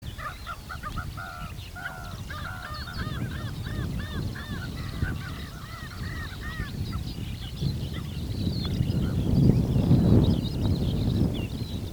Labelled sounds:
Slender-billed Gull (Chroicocephalus genei)
- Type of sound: flight call
- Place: Priyutnenskiy rayon, Respublika Kalmykiya, Russian Federation
- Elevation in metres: 10
- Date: 2017-04-13 06:00